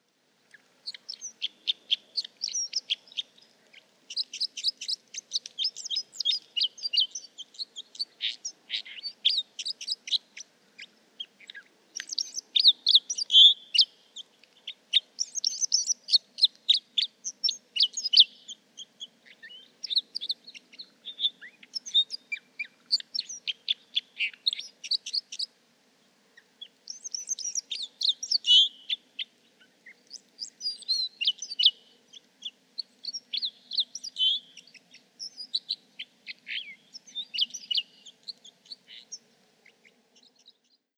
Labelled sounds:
Red Crossbill (Loxia curvirostra)
- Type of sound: song
- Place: Åsmyran, Umeå, Västerbottens län, Sweden
- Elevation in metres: 50
- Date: 2022-01-07 08:00